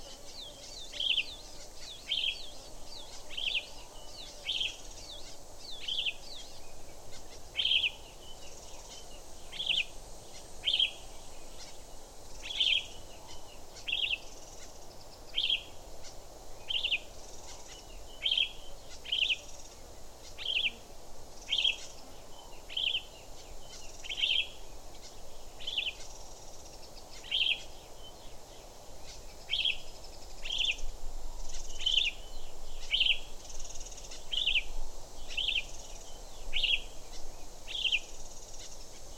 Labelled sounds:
Sombre Greenbul (Andropadus importunus)
- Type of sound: song